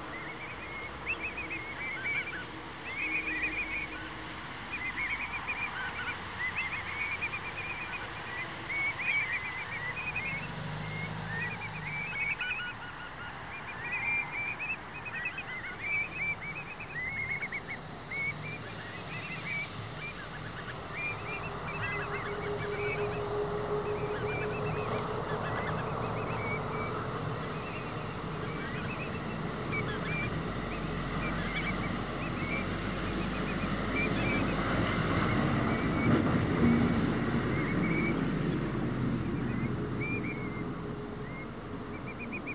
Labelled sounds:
Eurasian Whimbrel (Numenius phaeopus)
- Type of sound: nocturnal flight call